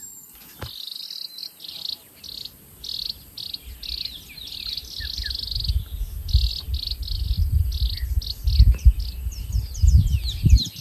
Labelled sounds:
Long-tailed Paradise Whydah (Vidua paradisaea)
- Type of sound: flight call
- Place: Madibeng (near Klipvoor), Bojanala Platinum District Municipality, North West, South Africa
- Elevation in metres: 950
- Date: 2024-01-18 10:20